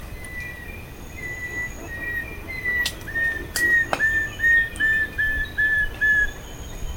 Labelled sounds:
Chocolate-backed Kingfisher (Halcyon badia)
- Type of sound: song
- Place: Tiwai Island Wildlife Sanctuary, Sierra Leone
- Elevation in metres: 130
- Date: 2022-12-05 11:00